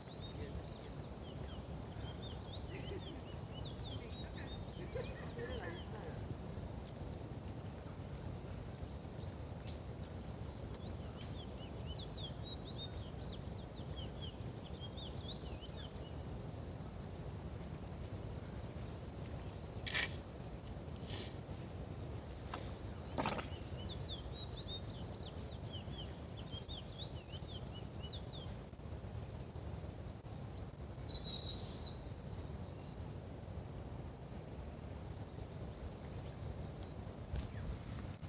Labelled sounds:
Chestnut-bellied Seed Finch (Sporophila angolensis)
- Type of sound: song
- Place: Vereda El Libano, Orito, Putumayo, Colombia
- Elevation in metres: 750
- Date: 2019-08-14 09:30
- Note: Singing near a pasture